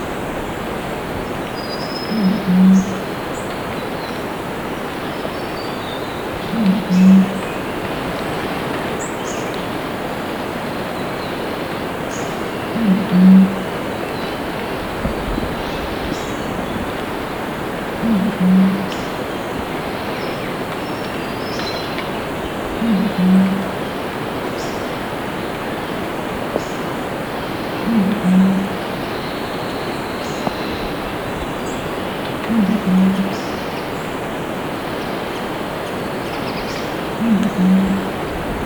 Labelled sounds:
White-bellied Imperial Pigeon (Ducula forsteni)
- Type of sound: song
- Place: Lore Lindu National Park, Sulawesi, Indonesia
- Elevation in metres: 1900
- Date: 1997-08-09